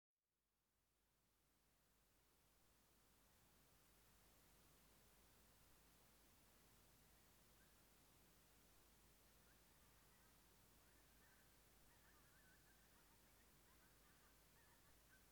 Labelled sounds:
Pink-footed Goose (Anser brachyrhynchus)
- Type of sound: nocturnal flight call
- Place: Rùm, Highland Council, Scotland, United Kingdom
- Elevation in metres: 10
- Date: 2022-09-15 01:29